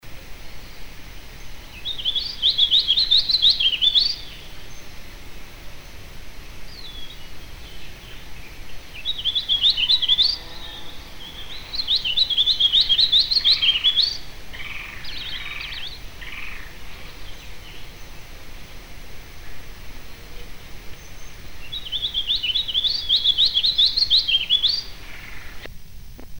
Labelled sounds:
Brown-capped Vireo (Vireo leucophrys)
- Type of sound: song
- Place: Veredas Cayapal/Buenavista/Anatoli (Puerto Lleras-Cachipay), La Mesa, Cundinamarca, Colombia
- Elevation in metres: 1650
- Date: 2000-05-31